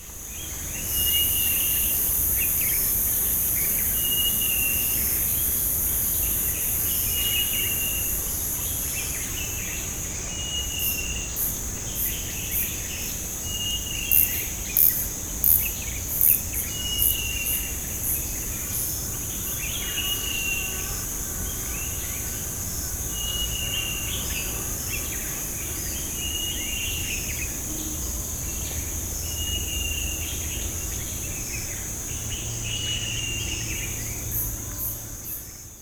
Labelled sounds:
Grey-throated Tit-Flycatcher (Myioparus griseigularis)
- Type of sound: song
- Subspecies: griseigularis
- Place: Mabira Forest Reserve (The Rain Forest Lodge), Buikwe district, Uganda
- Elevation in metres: 1300
- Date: 2013-06-16 08:45
- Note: Probably one of the birds recorded in XC138915